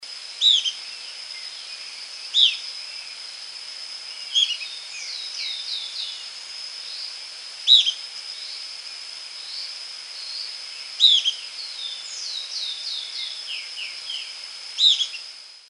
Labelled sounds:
Euler's Flycatcher (Lathrotriccus euleri)
- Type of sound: song
- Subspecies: euleri
- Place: Casca d'Anta, Parque Nacional da Serra da Canastra, Minas Gerais, Brazil
- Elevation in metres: 900
- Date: 1998-10-23 08:45